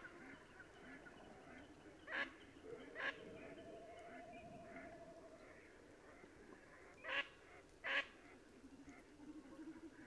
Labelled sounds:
Tawny Owl (Strix aluco)